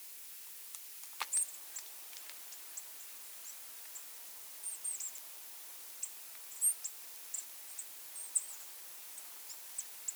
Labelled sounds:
Yellow-scarfed Tanager (Iridosornis reinhardti)
- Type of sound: call